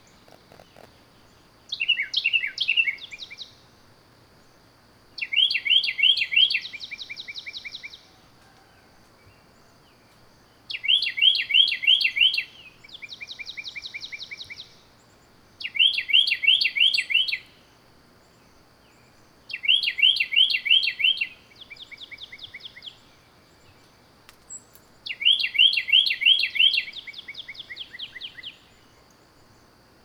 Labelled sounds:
Carolina Wren (Thryothorus ludovicianus)